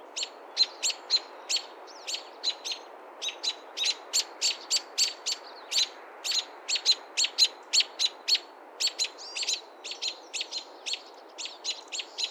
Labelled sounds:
American Robin (Turdus migratorius)